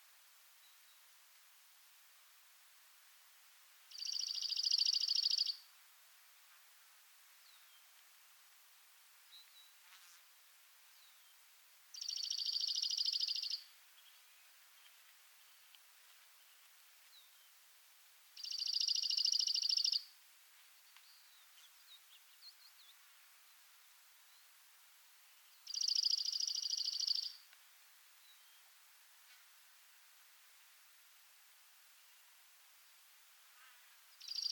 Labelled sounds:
Dark-eyed Junco (Junco hyemalis)
- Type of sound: song